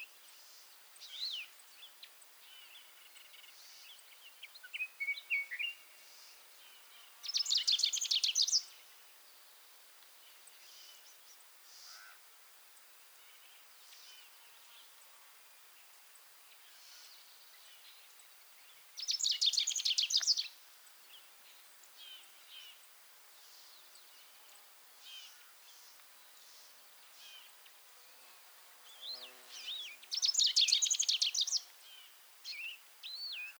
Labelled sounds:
Rufous-crowned Sparrow (Aimophila ruficeps)
- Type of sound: song